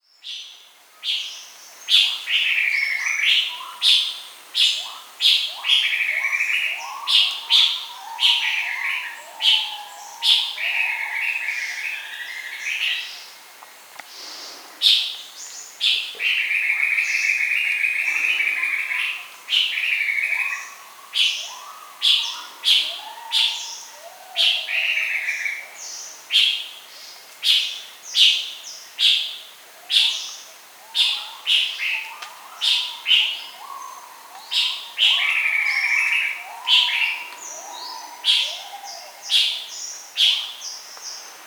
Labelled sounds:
Abbott's Babbler (Malacocincla abbotti)
- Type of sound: alarm call
- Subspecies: abbotti
- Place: Khlong Suan, Khlong Saeng Wildlife Sanctuary, Suratthani Province, Thailand
- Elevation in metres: 110
- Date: 2016-01-22 07:00